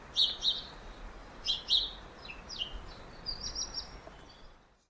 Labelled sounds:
House Sparrow (Passer domesticus)
- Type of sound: call
- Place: Vila Praia de Âncora, Caminha, Viana do Castelo, Portugal
- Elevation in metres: 150
- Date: 2023-04-01 19:33